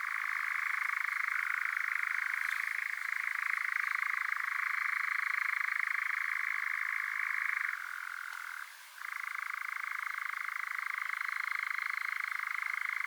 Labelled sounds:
European Nightjar (Caprimulgus europaeus)
- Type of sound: song